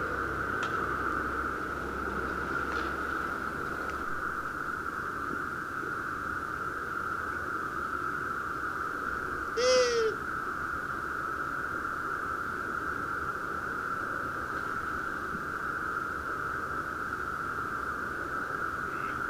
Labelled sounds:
Long-eared Owl (Asio otus)